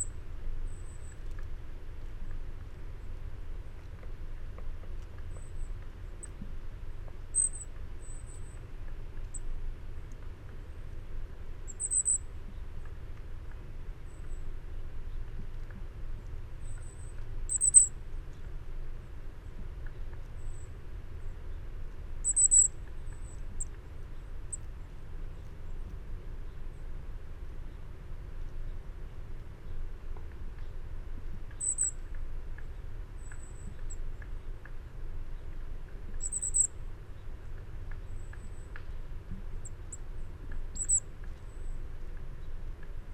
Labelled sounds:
Golden-crowned Kinglet (Regulus satrapa)
- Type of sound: call